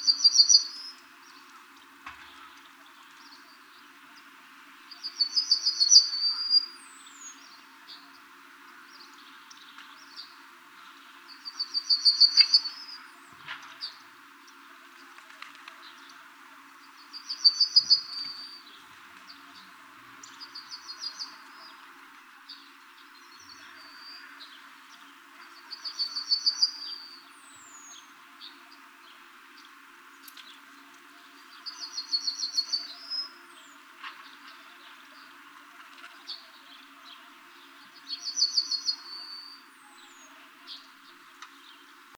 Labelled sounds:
Yellowhammer (Emberiza citrinella)